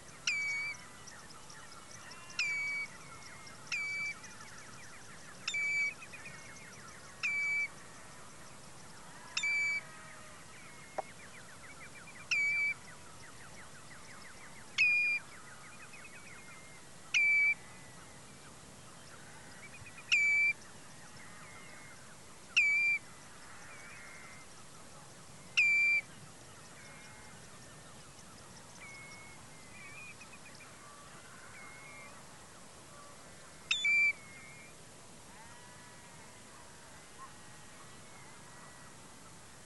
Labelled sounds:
Common Redshank (Tringa totanus)
- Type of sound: call